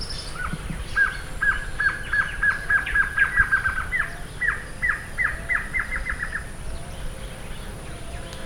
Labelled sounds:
Glossy Antshrike (Sakesphorus luctuosus)
- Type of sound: song
- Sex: female, male
- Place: Itapiranga, Amazonas, Brazil
- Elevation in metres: 10
- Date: 2016-07-02 09:30